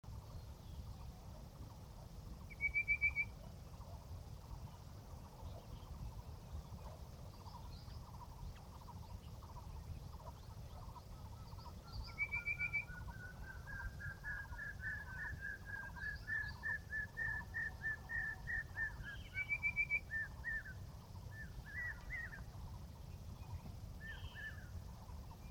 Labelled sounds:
Black-chinned Babbler (Cyanoderma pyrrhops)
- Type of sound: song
- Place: Shanti Stupa, Pokhara, Nepal
- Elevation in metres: 1200
- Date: 2017-04-10 07:34